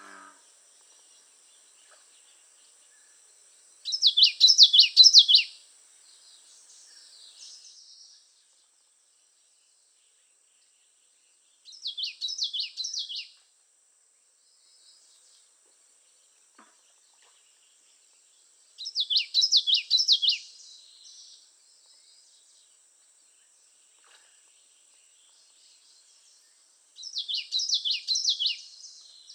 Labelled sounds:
Common Yellowthroat (Geothlypis trichas)
- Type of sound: song